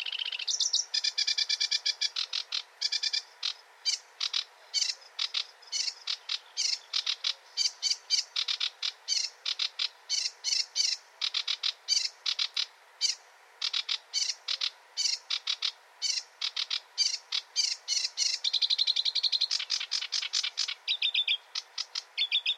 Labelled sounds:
Sedge Warbler (Acrocephalus schoenobaenus)
- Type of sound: song